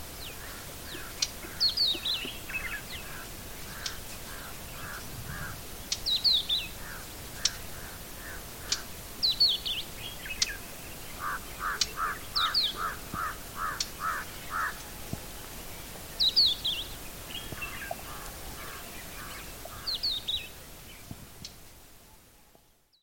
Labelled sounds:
Malabar Lark (Galerida malabarica)
- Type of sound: song